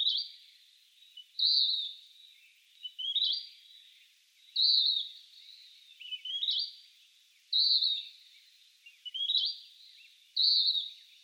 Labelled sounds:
Western Wood Pewee (Contopus sordidulus)
- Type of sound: dawn song